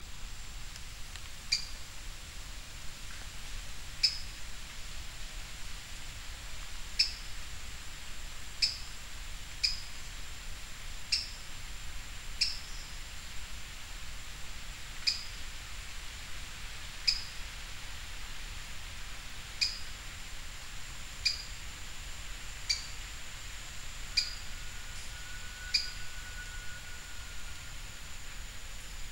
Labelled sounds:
Snethlage's Tody-Tyrant (Hemitriccus minor)
- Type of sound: call
- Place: Carajás, Airport area, Pará, Brazil
- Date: 2005-01-10 16:00